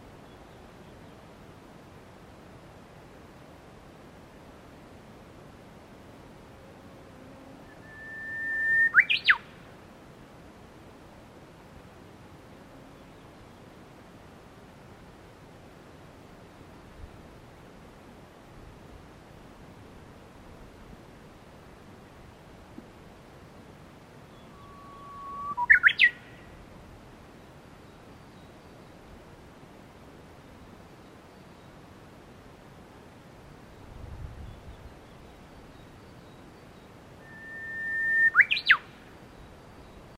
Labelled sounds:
Japanese Bush Warbler (Horornis diphone)
- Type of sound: song